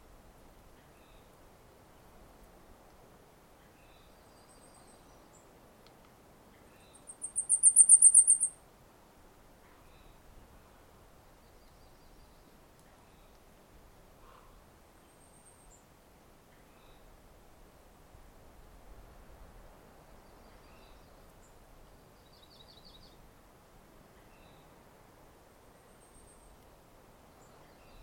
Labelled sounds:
Blackpoll Warbler (Setophaga striata)
- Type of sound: song